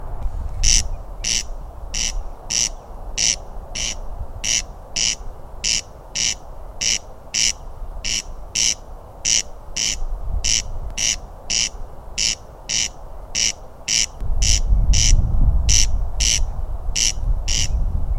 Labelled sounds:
Corn Crake (Crex crex)
- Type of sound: song
- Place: Barnarp, Jonkoping, Sweden
- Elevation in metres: 150
- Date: 2015-06-16 23:00
- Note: Played the tape a couple of times and the bird came crashing right at me real late at night